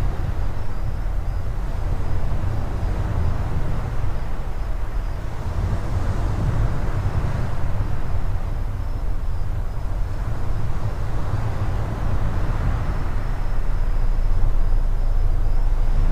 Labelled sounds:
White-rumped Swift (Apus caffer)